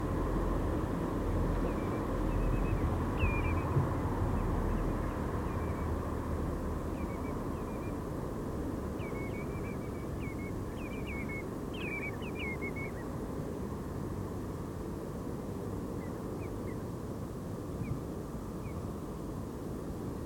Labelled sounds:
Common Redshank (Tringa totanus)
- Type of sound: flight call, nocturnal flight call
- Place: Chesterton, Cambridge, United Kingdom
- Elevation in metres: 10
- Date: 2020-04-11 22:00